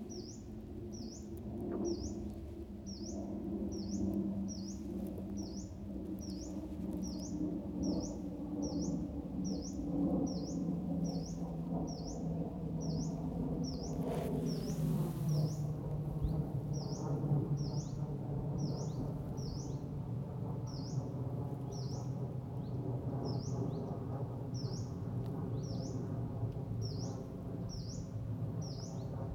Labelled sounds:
Yellow-browed Warbler (Phylloscopus inornatus)
- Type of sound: call